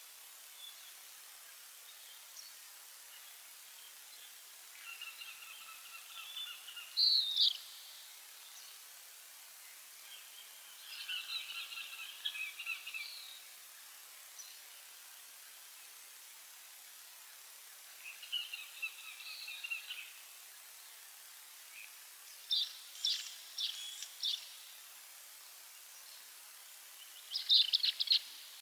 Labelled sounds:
Western Wood Pewee (Contopus sordidulus)